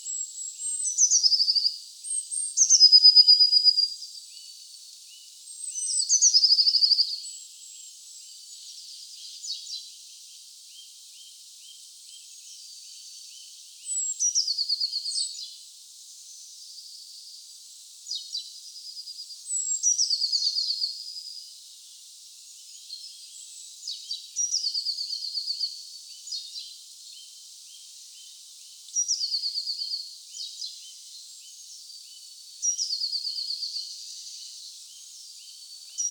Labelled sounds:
Eurasian Blue Tit (Cyanistes caeruleus)
- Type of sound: alarm call
- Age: adult
- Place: Fontaine-le-Comte, Vienne, Nouvelle-Aquitaine, France
- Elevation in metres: 140
- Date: 2020-03-27 12:30